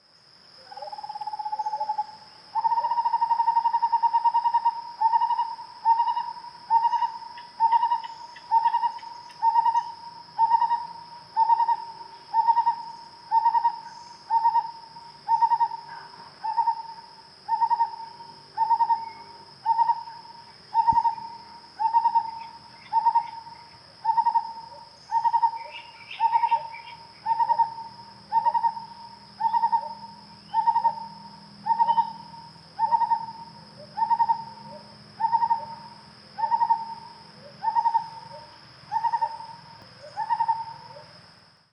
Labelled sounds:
Lineated Barbet (Psilopogon lineatus)
- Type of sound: call
- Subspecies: hodgsoni
- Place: Angkor Wat, Siem Reap, Cambodia
- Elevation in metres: 20
- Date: 2023-12-28 06:15